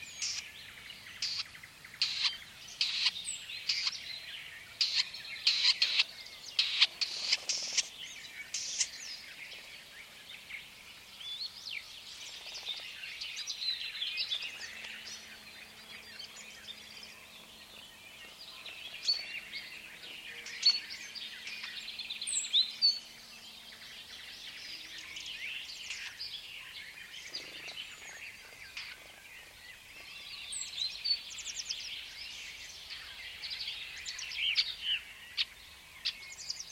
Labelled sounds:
Red-backed Shrike (Lanius collurio)